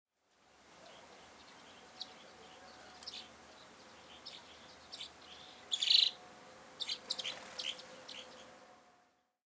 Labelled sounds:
Alpine Accentor (Prunella collaris)
- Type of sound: call, flight call
- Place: Cordes-sur-Ciel, Tarn, Occitanie, France
- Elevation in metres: 280
- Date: 2023-01-07 14:30
- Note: High-pass filtered. ls5 + internal mics